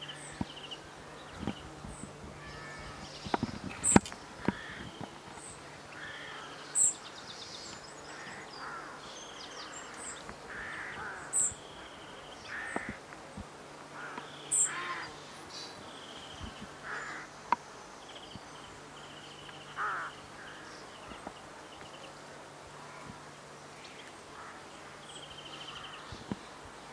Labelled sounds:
Spotted Flycatcher (Muscicapa striata)